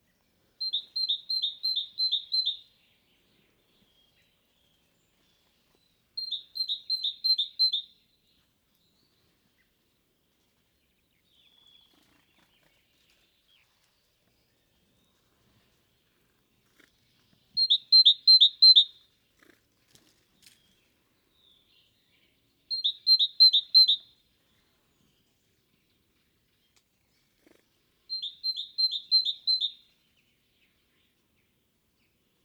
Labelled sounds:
Great Tit (Parus major)
- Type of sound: song